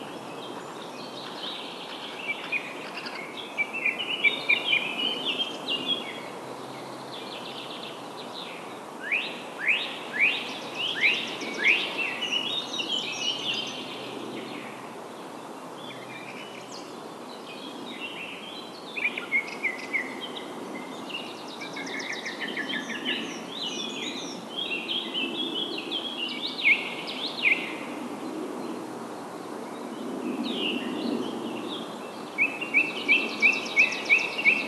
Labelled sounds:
Song Thrush (Turdus philomelos)
- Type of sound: song